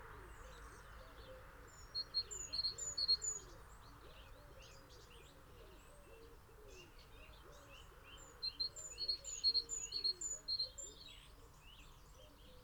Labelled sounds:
Great Tit (Parus major)
- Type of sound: song
- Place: Ryedale District (near Helperthorpe), North Yorkshire, England, United Kingdom
- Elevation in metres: 80
- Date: 2016-02-26 07:14